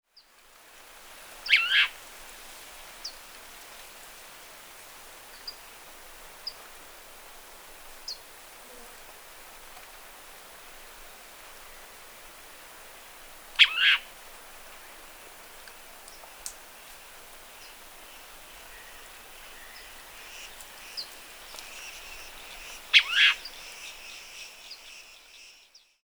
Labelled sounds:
Lesser Elaenia (Elaenia chiriquensis)
- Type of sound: canto
- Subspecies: albivertex
- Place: Parte Alta da Serra Geral, Brazil
- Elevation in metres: 815
- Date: 2018-09-13 16:55